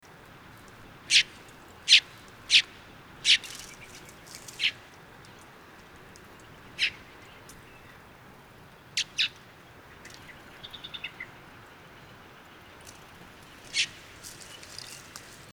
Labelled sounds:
Juba Weaver (Ploceus dichrocephalus)
- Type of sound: call
- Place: Dawa River, Ethiopia
- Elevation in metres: 750
- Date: 2015-01-05 07:45
- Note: calls from a male bird moving high through tall thornscrub adjacent to a large river